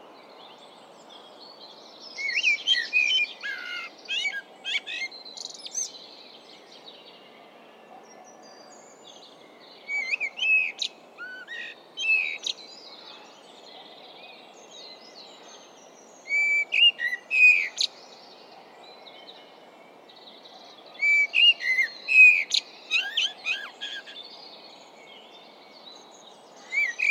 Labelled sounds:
Common Blackbird (Turdus merula)
- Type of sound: song